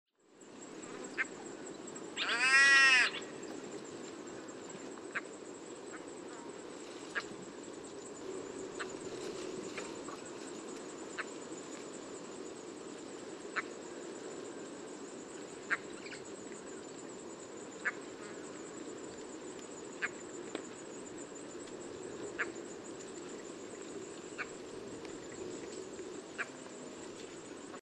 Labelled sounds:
White-bellied Go-away-bird (Crinifer leucogaster)
- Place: Awash National Park, Ethiopia
- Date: 2015-12-04 10:30